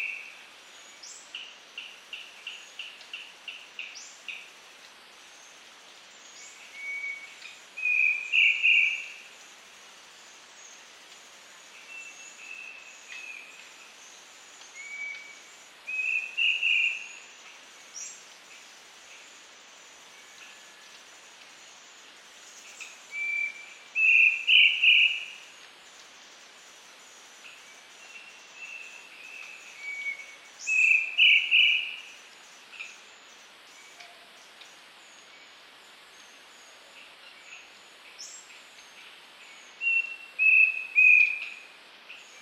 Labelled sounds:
Brush Cuckoo (Cacomantis variolosus)
- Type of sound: song